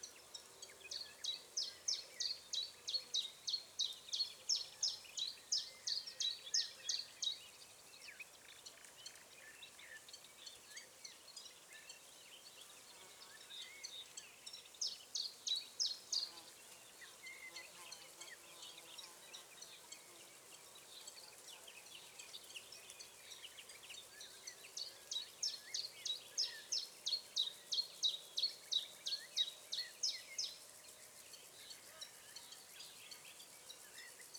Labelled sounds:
Common Chiffchaff (Phylloscopus collybita)
- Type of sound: song